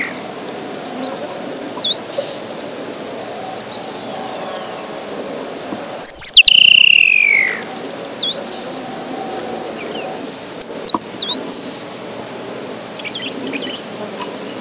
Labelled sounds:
Fairy Flycatcher (Stenostira scita)
- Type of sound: call
- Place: Katkop rante, Katop, Cradock, Eastern Cape, South Africa
- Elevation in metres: 1080
- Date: 2016-10-19 10:30
- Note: Bird calling in back ground while recording African Rock Pipit